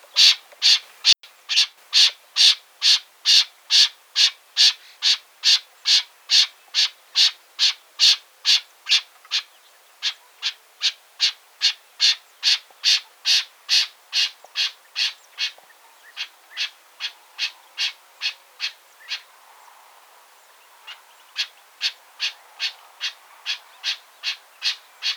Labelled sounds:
Red-legged Partridge (Alectoris rufa)
- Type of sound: alarm call
- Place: Poussan, Hérault, Occitanie, France
- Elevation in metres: 50
- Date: 2017-05-25 17:00